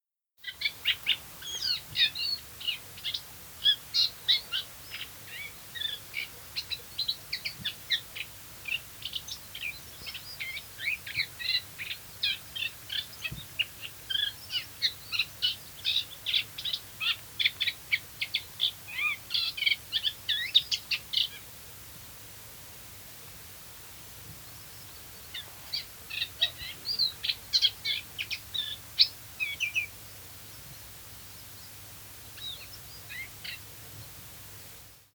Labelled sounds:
Moustached Warbler (Acrocephalus melanopogon)
- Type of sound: song
- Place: Miajadas (near Madrigalejo), Cáceres, Extremadura, Spain
- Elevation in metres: 300
- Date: 2020-02-08 12:00